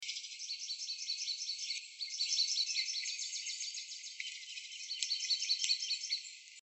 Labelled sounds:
Rufous-capped Warbler (Basileuterus rufifrons)
- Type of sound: song
- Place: San Pedro Garza García, San Pedro Garza García, Nuevo León, Mexico
- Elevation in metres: 1300
- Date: 2021-06-16 06:40